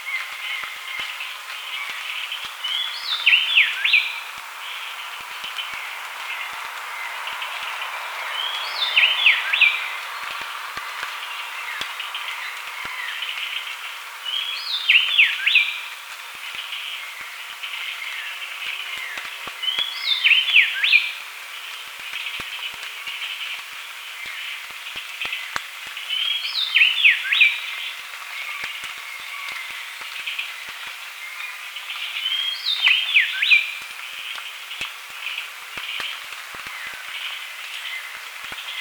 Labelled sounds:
Spot-breasted Wren (Pheugopedius maculipectus)
- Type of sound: song